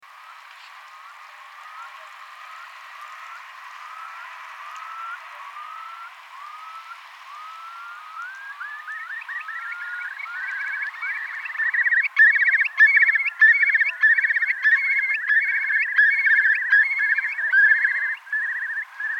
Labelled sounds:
Eurasian Curlew (Numenius arquata)
- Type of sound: song in flight
- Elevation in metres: 100
- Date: 2009-06-19 12:14